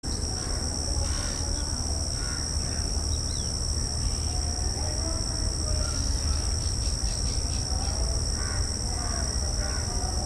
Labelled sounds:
White-bellied Drongo (Dicrurus caerulescens)
- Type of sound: call
- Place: Bardez (near Calangute), North Goa, Goa, India
- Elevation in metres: 10
- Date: 2014-11-26 10:30